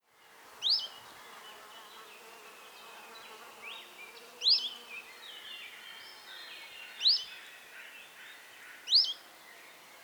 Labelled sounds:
Common Chiffchaff (Phylloscopus collybita)
- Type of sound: call, sweeoo call
- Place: Marnaves, Tarn, Occitanie, France
- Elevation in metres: 440
- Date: 2017-04-16 11:45
- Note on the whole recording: sweeoo call. High-pass filter (1000Hz, 6dB)